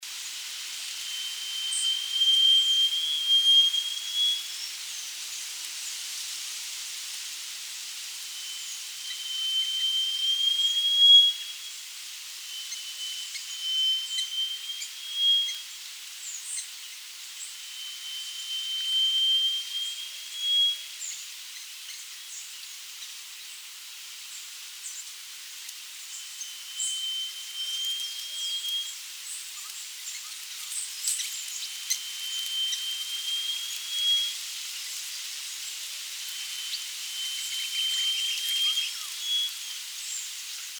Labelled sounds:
Black-and-gold Cotinga (Lipaugus ater)
- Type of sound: song
- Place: Rio de Janeiro; Serra do Orgaos NP, Brazil
- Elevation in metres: 1000
- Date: 2002-09-12 10:17